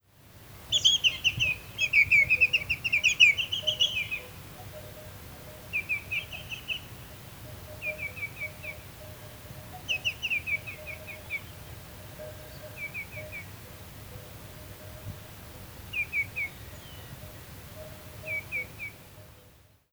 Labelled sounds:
Common Greenshank (Tringa nebularia)
- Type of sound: alarm call, call
- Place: Vermiosa (near Almeida), Figueira de Castelo Rodrigo, Guarda District, Portugal
- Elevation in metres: 700
- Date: 2018-09-12 7:00